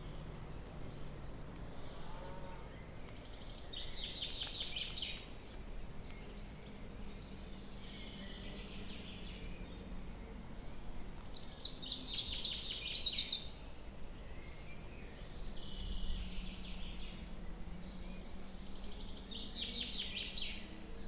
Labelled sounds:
Iberian Chiffchaff (Phylloscopus ibericus)
- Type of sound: song